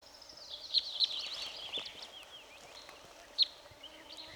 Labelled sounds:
Red Crossbill (Loxia curvirostra)
- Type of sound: flight call
- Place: Holmögadd, Umeå Municipality, Västerbottens län, Sweden
- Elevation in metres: 0
- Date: 2021-06-05 09:00